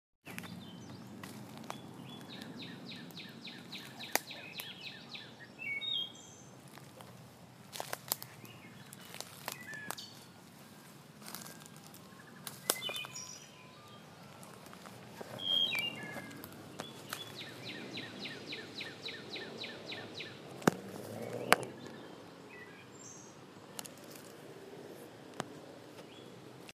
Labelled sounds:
Wood Thrush (Hylocichla mustelina)
- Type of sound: song
- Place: Austin, Travis County, Texas, United States
- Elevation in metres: 140
- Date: 2015-04-15 19:00
- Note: Started hearing Swainson's Thrush song around 18:50 in very dense woods. Knowing there was a potential Wood Thrush in the area, I played tape twice and the Swainson's call came closer but still not within sight. I decided to hike in and try and find the source. As I was hiking in, I heard a different song being sung directly above me. I immediately recognized this as Wood Thrush. The bird was very close but I could not get a visual. It sang for about 1 minute and I decided to quickly get my phone out to record the sound in case this was the only evidence I could obtain. The recording starts out with SWTH and the loudest bird is the WOTH